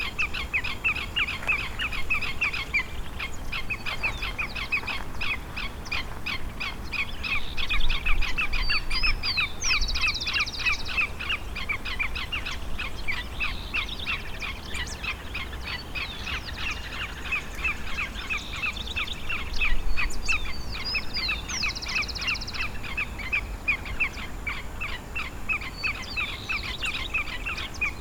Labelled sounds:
Lesser Yellowlegs (Tringa flavipes)
- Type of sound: call